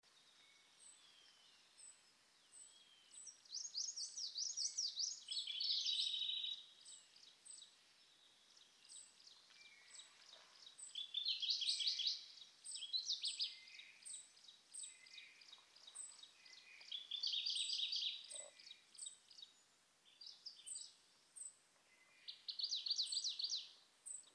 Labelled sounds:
Ferruginous Flycatcher (Muscicapa ferruginea)
- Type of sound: call
- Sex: male
- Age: adult
- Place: 酒壶坪, Hubei Province Shen Nongjia NR, China
- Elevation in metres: 2000
- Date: 2023-05-13 06:41